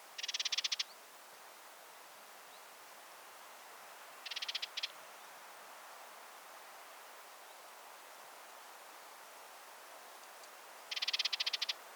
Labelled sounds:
Melodious Warbler (Hippolais polyglotta)
- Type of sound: alarm call, call
- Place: Saulzet-le-Froid, Puy-de-Dôme, Auvergne-Rhône-Alpes, France
- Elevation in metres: 1200
- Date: 2019-08-09 17:30
- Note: Adult bird calling from the brushes in heather and broom moorland. Distance: >3m Equipment: Tascam DR-100mkIII + Sennheiser ME66/K6 + Rycote Super Softie Edits: -6dB high-pass filter at 1500Hz